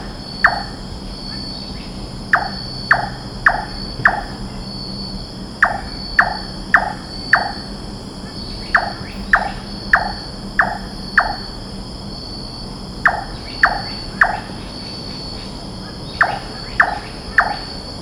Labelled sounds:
Large-tailed Nightjar (Caprimulgus macrurus)
- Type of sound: call
- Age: adult
- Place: Mandai Track 7, Singapore
- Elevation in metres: 10
- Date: 2021-06-19 07:00